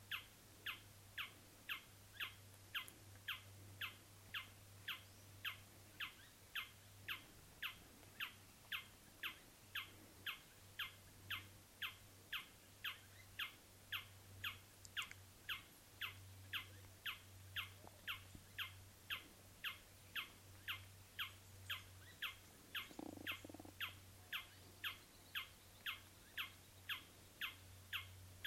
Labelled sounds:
Ampay Tapaculo (Scytalopus whitneyi)
- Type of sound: song